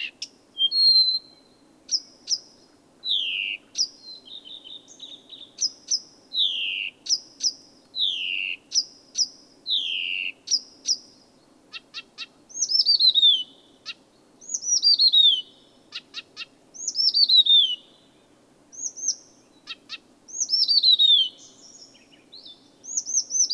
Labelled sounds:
Blyth's Reed Warbler (Acrocephalus dumetorum)